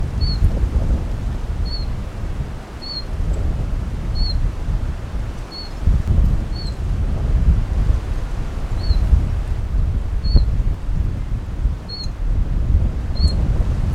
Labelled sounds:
Common Chiffchaff (Phylloscopus collybita)
- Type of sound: call
- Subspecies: tristis
- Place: Easington, East Riding of Yorkshire, England, United Kingdom
- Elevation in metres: 10
- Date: 2020-10-28 15:00